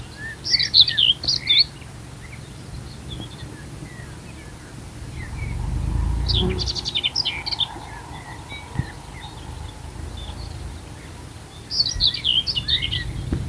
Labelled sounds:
Common Whitethroat (Curruca communis)
- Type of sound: song
- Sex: male
- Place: Jovići, Općina Ražanac, Zadarska županija, Croatia
- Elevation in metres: 30
- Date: 2021-06-10 10:00